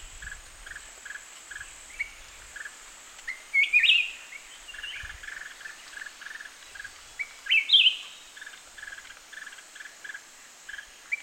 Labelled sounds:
Black-crested Bulbul (Rubigula flaviventris)